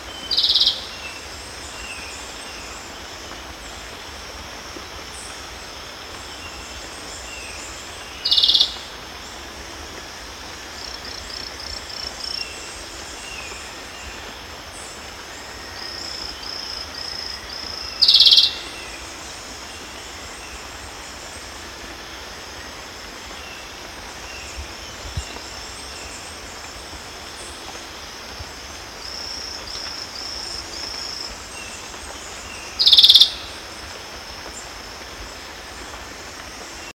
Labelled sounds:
Bay Wren (Cantorchilus nigricapillus)
- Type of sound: call